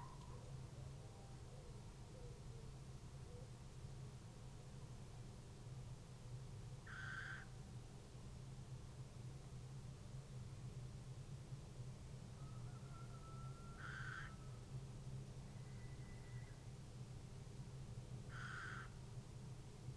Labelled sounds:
Little Owl (Athene noctua)
- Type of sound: call